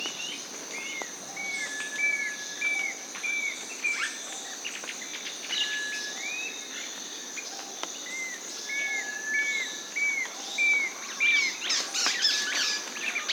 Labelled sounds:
Ihering's Antwren (Myrmotherula iheringi)
- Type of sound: call, song
- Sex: female, male
- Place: 7km north of Sta. Rosa del Abuná, Departamento de Pando, Bolivia
- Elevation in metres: 190
- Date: 2021-10-04 16:12
- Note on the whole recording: in large bamboo field under some tall trees